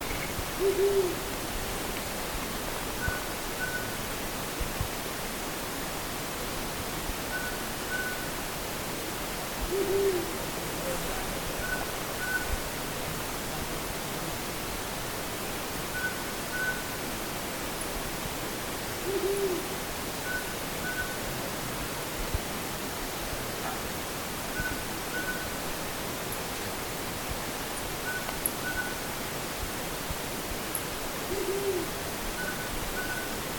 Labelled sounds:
Brown Wood Owl (Strix leptogrammica)
- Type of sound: song
- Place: Eagles Nest Lama Camp, India
- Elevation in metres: 2350
- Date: 2017-03-01 20:00